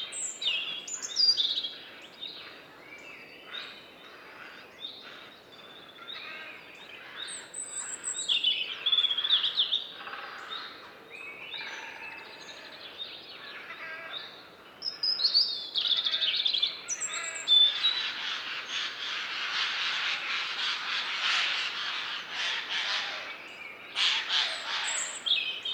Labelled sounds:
Eurasian Jay (Garrulus glandarius)
- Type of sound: call